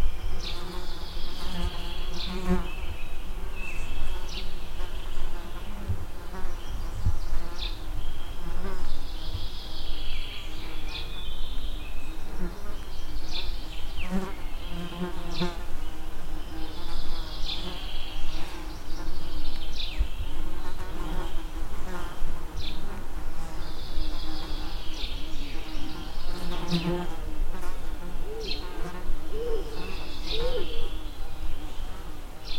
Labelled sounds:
Stock Dove (Columba oenas)
- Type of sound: song